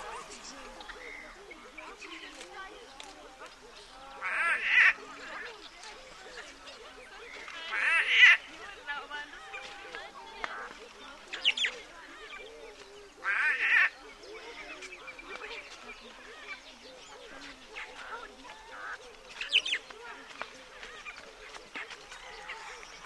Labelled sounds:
Splendid Starling (Lamprotornis splendidus)
- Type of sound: song